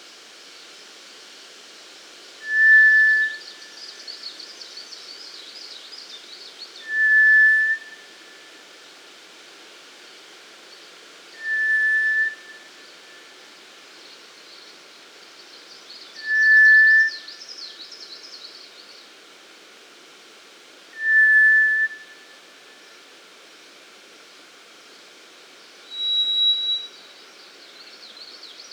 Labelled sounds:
White's Thrush (Zoothera aurea)
- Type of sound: song